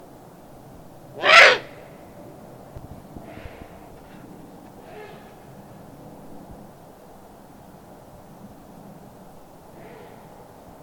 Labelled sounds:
Eurasian Eagle-Owl (Bubo bubo)
- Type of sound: flight call
- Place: Nienburg/Weser (near Binnen), Detmold, Lower Saxony, Germany
- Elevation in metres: 60
- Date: 2023-02-06 19:00